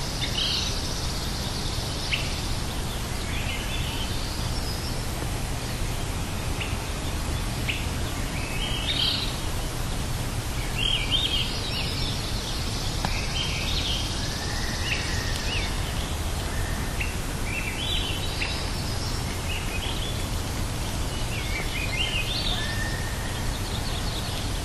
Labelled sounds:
Swainson's Thrush (Catharus ustulatus)